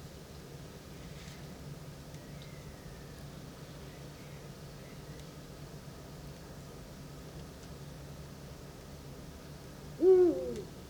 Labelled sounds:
Eurasian Eagle-Owl (Bubo bubo)
- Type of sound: song